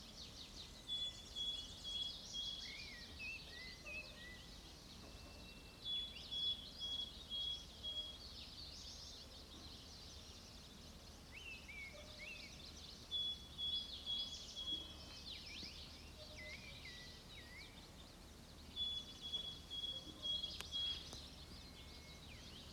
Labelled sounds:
Green-backed Tit (Parus monticolus)
- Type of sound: song
- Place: Lama Monastery, nr Wolong, Sichuan, China
- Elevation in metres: 2200
- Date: 2022-06-17 9:05